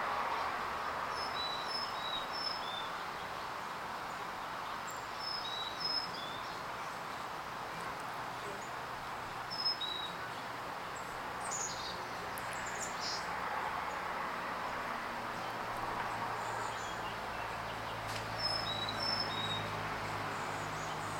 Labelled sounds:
Carolina Chickadee (Poecile carolinensis)